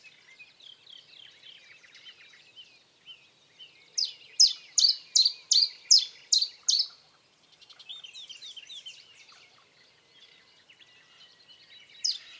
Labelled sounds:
Common Chiffchaff (Phylloscopus collybita)
- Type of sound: song